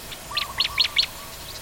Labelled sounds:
Striated Grassbird (Megalurus palustris)
- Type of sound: call
- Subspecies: toklao
- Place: Bakan, Pursat, Cambodia
- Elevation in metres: 20
- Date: 2015-02-11 08:00